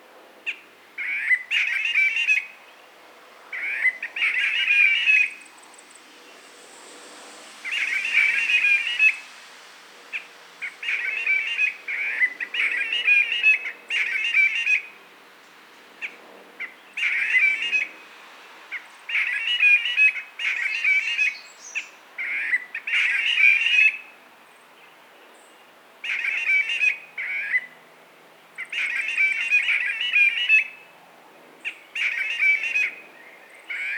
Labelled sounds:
Reunion Bulbul (Hypsipetes borbonicus)